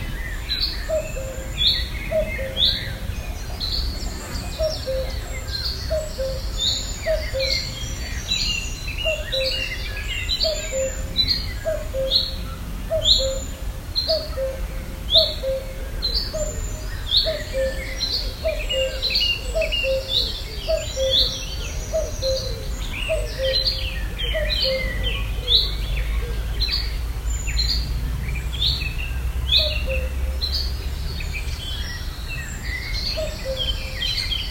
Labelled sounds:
Common Cuckoo (Cuculus canorus)
- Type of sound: call